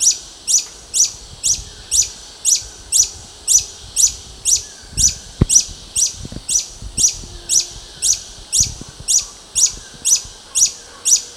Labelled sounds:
Long-billed Hermit (Phaethornis longirostris)
- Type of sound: song